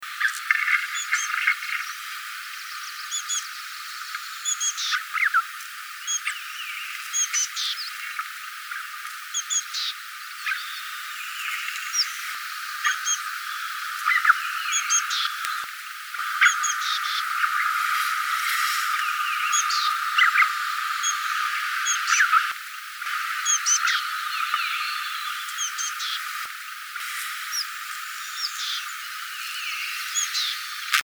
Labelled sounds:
Sichuan Tit (Poecile weigoldicus)
- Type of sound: song
- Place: Baxi Forest, nr RuoErGai, Sichuan, China
- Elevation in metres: 3400
- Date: 2012-05-30 09:18
- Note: Two birds in roadside scrub near coniferous forest. Same birds as on XC111064. This cut is filtered to remove wind noise